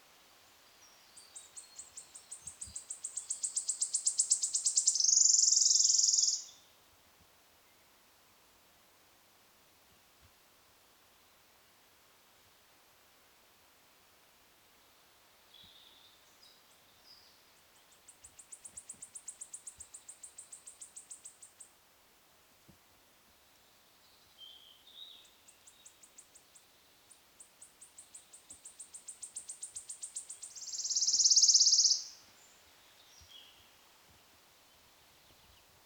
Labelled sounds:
Wood Warbler (Phylloscopus sibilatrix)
- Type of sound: song